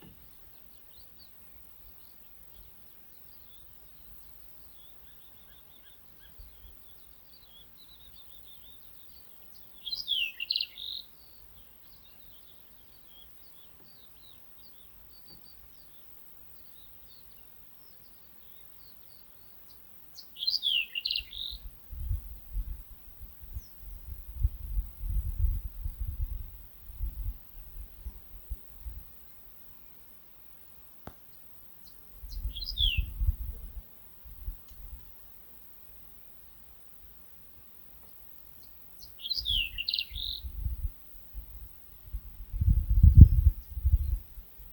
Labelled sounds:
Black-headed Bunting (Emberiza melanocephala)
- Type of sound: song